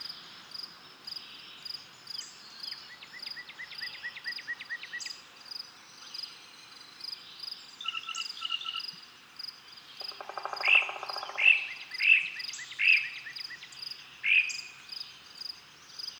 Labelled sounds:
Great Crested Flycatcher (Myiarchus crinitus)
- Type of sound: call